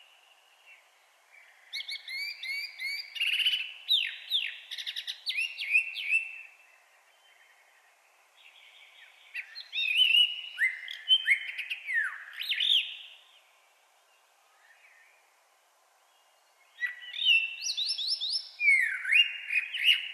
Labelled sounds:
Chinese Blackbird (Turdus mandarinus)